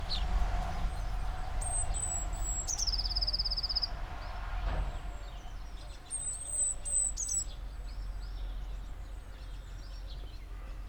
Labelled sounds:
Eurasian Blue Tit (Cyanistes caeruleus)
- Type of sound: song
- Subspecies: obscurus
- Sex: male
- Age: adult
- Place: Ryedale District, (near Helperthorpe), North Yorkshire, England, United Kingdom
- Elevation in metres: 80
- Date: 2020-01-17 08:16
- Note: Blue tit song ... lavalier mics clipped to bush ... not filtered ... background noise